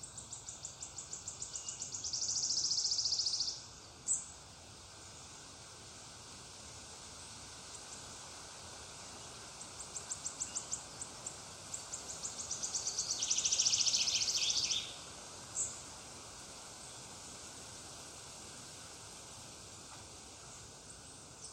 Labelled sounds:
Wood Warbler (Phylloscopus sibilatrix)
- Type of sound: song